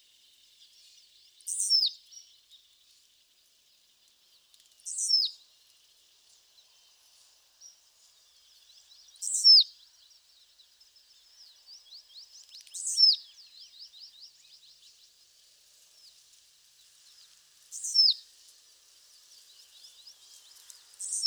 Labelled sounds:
Blue-black Grassquit (Volatinia jacarina)
- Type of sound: song